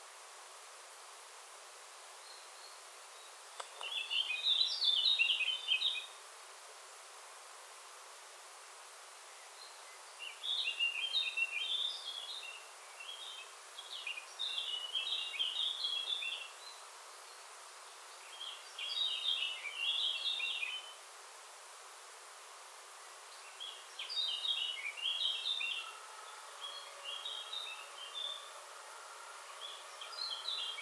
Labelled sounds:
Eurasian Blackcap (Sylvia atricapilla)
- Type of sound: song